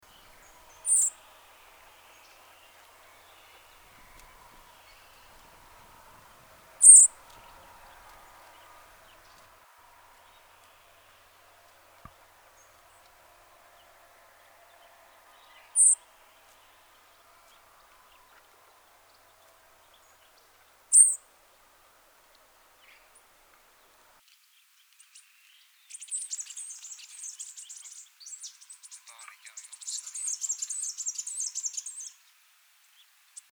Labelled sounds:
Bridled Sparrow (Peucaea mystacalis)
- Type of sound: call
- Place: Oaxaca, Teotitlan de Valle, Mexico
- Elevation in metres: 1800
- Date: 2015-03-30 08:51
- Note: [Thanks to Andrew Spencer for confirming the ID]